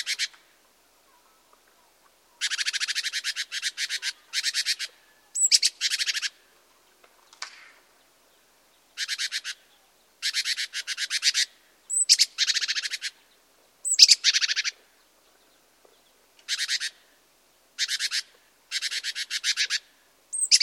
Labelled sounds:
Great Tit (Parus major)